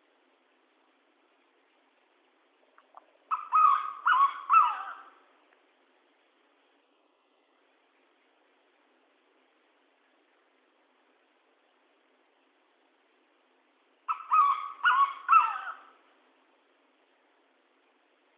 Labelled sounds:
Grey Junglefowl (Gallus sonneratii)
- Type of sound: call